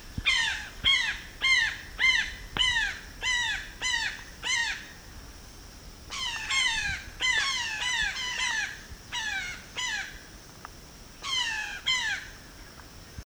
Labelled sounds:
Brown Jay (Psilorhinus morio)
- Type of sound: call